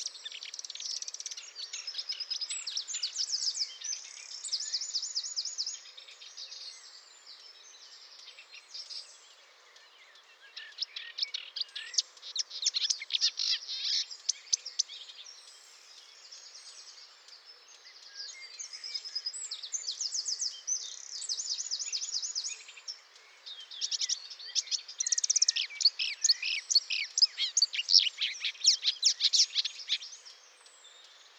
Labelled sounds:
Marsh Warbler (Acrocephalus palustris)